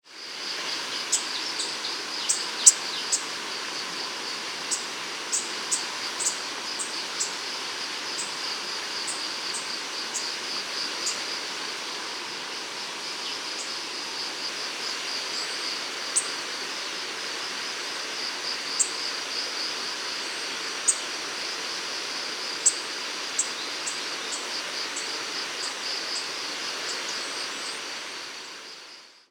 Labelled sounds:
Orange-bellied Flowerpecker (Dicaeum trigonostigma)
- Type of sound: call
- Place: Poring Hot Springs, Sabah, Borneo, Malaysia
- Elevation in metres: 460
- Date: 2014-01-10 06:55